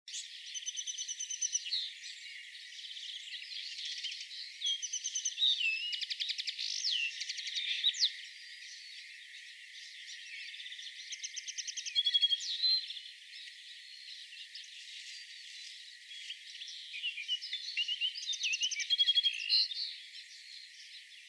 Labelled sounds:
Common Linnet (Linaria cannabina)
- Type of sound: song
- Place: Gedser, Danmarksgade, Denmark
- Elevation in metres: 8
- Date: 2017-05-21 06:08
- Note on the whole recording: Low frequency cut away due to noise using Audition